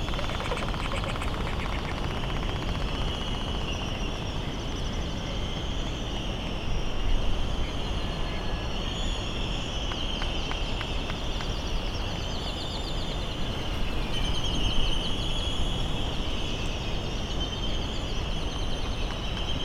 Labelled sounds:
Laysan Duck (Anas laysanensis)
- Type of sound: call